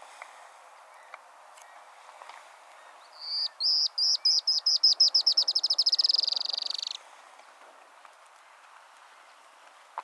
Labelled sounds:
Scribble-tailed Canastero (Asthenes maculicauda)
- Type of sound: song